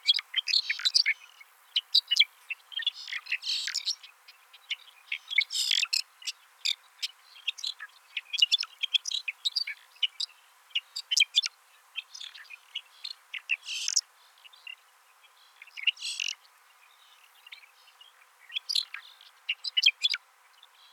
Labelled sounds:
Brown Songlark (Cincloramphus cruralis)
- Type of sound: song